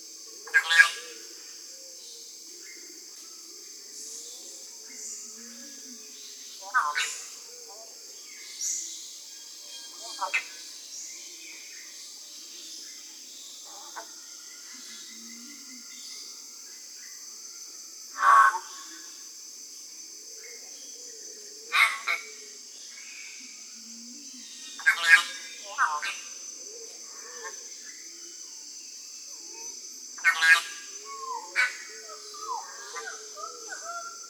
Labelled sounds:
Yellow-faced Myna (Mino dumontii)
- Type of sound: song